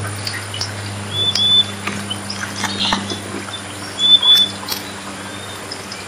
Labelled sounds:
Purple-throated Euphonia (Euphonia chlorotica)
- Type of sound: song
- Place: Iranduba, Amazonas, Brazil
- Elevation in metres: 40
- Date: 2019-08-03 16:34